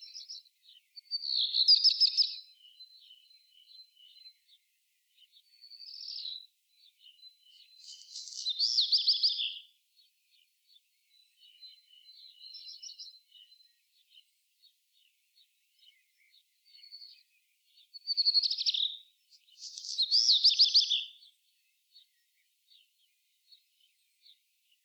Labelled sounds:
Black Redstart (Phoenicurus ochruros)
- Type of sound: song